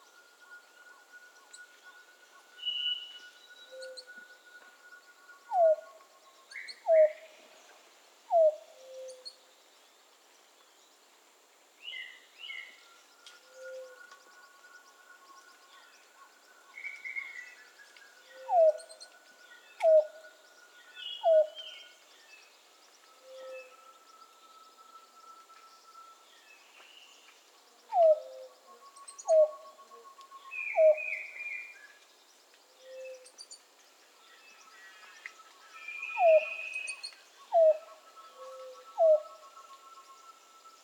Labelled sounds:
Amazonian Antpitta (Hylopezus berlepschi)
- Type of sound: song